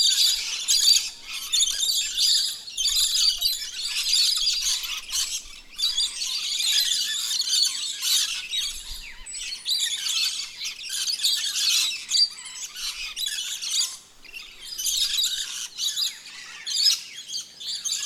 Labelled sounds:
Red-collared Lorikeet (Trichoglossus rubritorquis)
- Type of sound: call